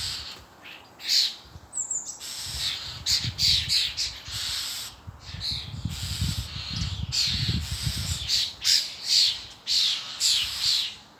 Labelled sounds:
Common Starling (Sturnus vulgaris)
- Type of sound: alarm call